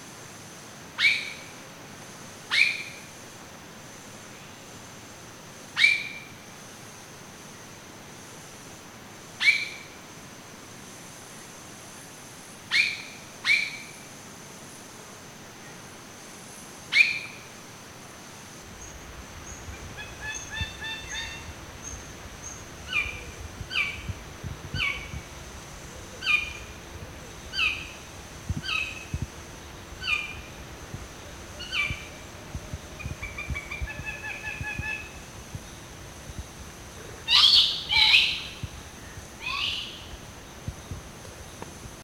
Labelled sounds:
Yellow-bibbed Lory (Lorius chlorocercus)
- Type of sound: call